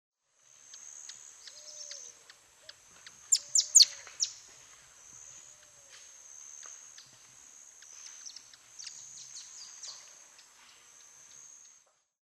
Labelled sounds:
Short-tailed Swift (Chaetura brachyura)